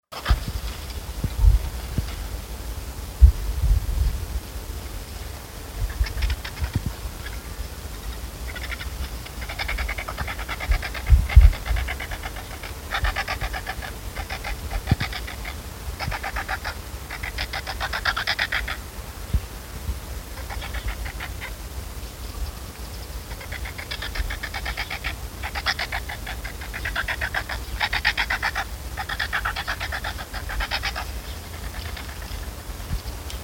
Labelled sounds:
Griffon Vulture (Gyps fulvus)
- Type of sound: call
- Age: adult
- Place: Cañete la Real, Málaga, Andalucía, Spain
- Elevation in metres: 800
- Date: 2019-10-12 13:00
- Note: Gran grupo